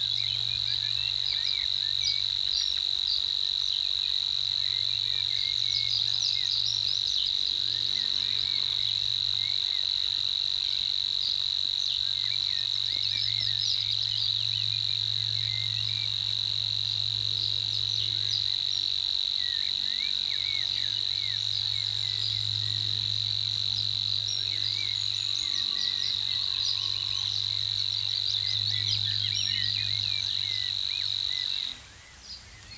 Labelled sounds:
Savi's Warbler (Locustella luscinioides)
- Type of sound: song